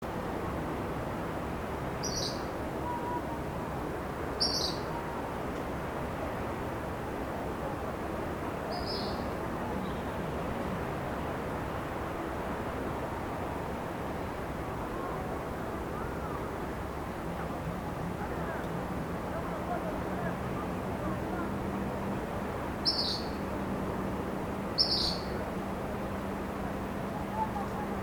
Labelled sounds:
Grey Kingbird (Tyrannus dominicensis)
- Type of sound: call
- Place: Puerto Plata, Dominican Republic
- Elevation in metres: 60
- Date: 2015-01-25 10:30